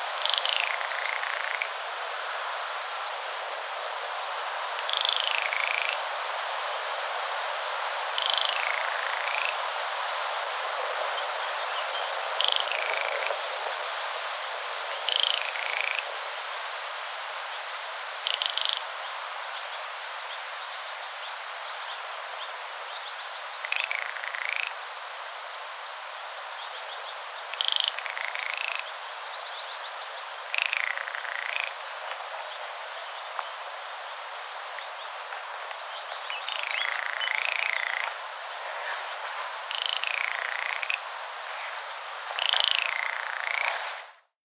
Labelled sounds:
Baillon's Crake (Zapornia pusilla)
- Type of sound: song